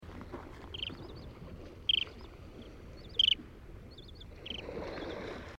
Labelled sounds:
Greater Sand Plover (Charadrius leschenaultii)
- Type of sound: flight call
- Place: Duba, Tabuk Province, Saudi Arabia
- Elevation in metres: 10
- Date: 2020-10-27 16:00